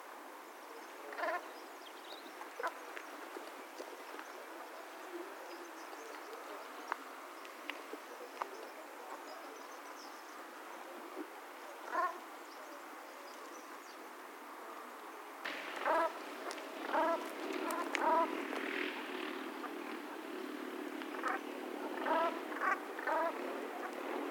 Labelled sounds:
Brant Goose (Branta bernicla)
- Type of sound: call
- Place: Cancale, Ille-et-Vilaine, Bretagne, France
- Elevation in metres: 20
- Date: 2018-03-26 17:00